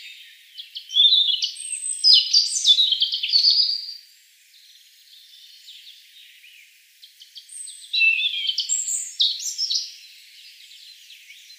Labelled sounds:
European Robin (Erithacus rubecula)
- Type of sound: song